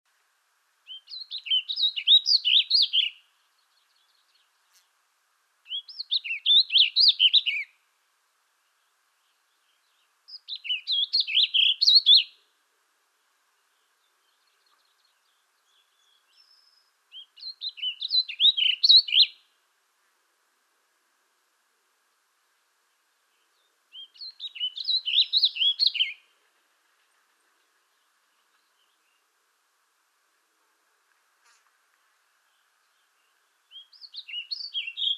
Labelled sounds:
Warbling Vireo (Vireo gilvus)
- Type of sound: song
- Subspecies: brewsteri
- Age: adult
- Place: Snake Creek, Great Basin N.P., Nevada, United States
- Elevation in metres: 2000
- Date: 2018-06-08 18:19
- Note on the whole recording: singing from a fairly tall cottonwood tree; individual no 2 recorded on this date